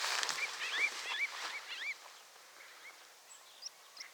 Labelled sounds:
Crested Lark (Galerida cristata)
- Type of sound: call, flight call
- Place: Mas Chauvet / ISTRES, France
- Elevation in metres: 30
- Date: 2021-11-21 10:00